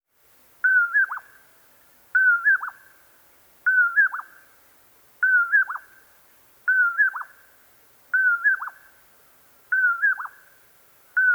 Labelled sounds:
Common Poorwill (Phalaenoptilus nuttallii)
- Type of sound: song
- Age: adult
- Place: Hunter Canyon, Cochise County, Arizona, United States
- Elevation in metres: 1600
- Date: 2022-05-06 04:46